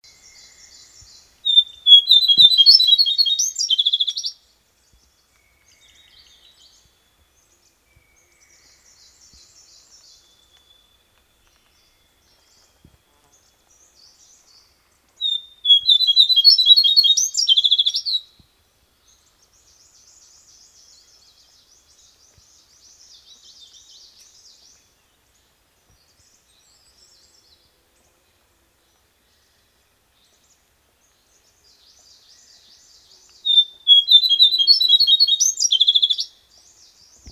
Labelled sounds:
Rusty-bellied Shortwing (Brachypteryx hyperythra)
- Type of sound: song
- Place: Lava, Darjeeling, West Bengal, India
- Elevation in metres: 2100
- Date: 2009-04-30